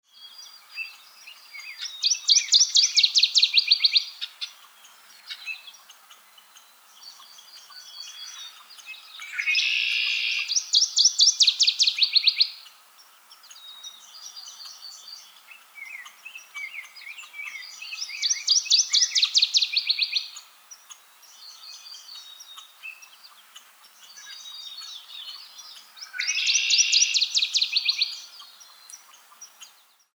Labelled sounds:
Northern Waterthrush (Parkesia noveboracensis)
- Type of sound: song
- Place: Réserve nationale de faune du cap Tourmente, La Côte-de-Beaupré, Québec, Canada
- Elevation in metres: 0
- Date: 2016-05-18 07:47
- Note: Habitat: marsh, shrubland, garden